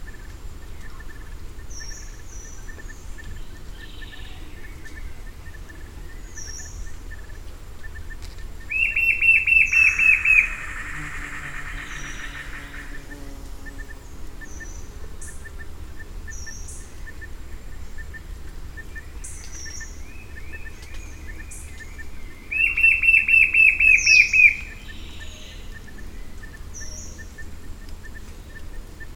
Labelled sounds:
White-shouldered Fire-eye (Pyriglena leucoptera)
- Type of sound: song